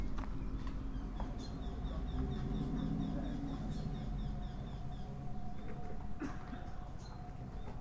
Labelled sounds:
Eurasian Wryneck (Jynx torquilla)
- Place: Pla de Mallorca (near Can Picafort), Illes Balears, Illes Balears, Spain
- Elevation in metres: 0
- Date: 2022-06-09 11:30